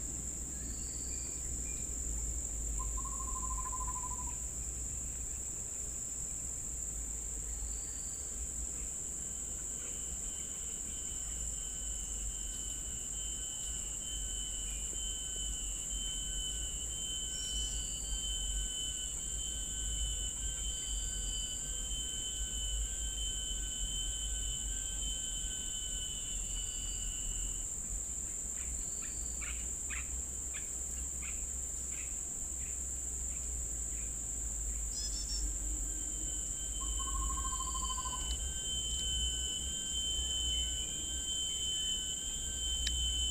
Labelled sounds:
Grey-hooded Babbler (Cyanoderma bicolor)
- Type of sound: call
- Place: MJC Forest, Bahagian Kuching, Sarawak, Malaysia
- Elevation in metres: 10
- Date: 2019-05-30 08:55